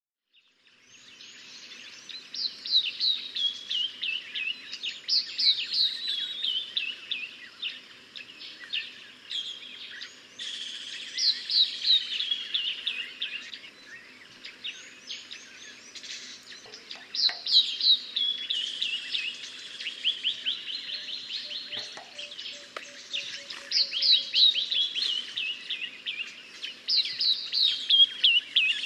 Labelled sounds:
Red-faced Cisticola (Cisticola erythrops)
- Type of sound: song
- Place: Letaba area, Kruger National Park, Limpopo, South Africa
- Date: 2013-02-10 08:00